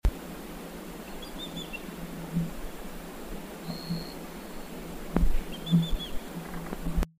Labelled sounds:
Rufous Crab Hawk (Buteogallus aequinoctialis)
- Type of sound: song
- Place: Passo de Camaragibe, Alagoas, Brazil
- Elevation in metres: 10
- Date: 2011-06-09 16:00
- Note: FNJV 30169